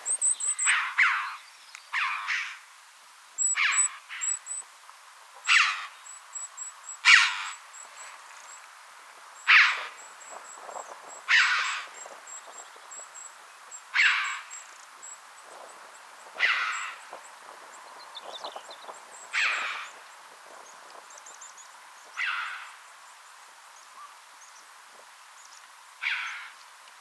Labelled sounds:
Red-billed Chough (Pyrrhocorax pyrrhocorax)
- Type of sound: call, flight call
- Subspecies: pyrrhocorax
- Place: Cape Clear Island, Cork, County Cork, Ireland
- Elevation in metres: 50
- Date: 2017-10-31 08:30
- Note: several birds calling in flight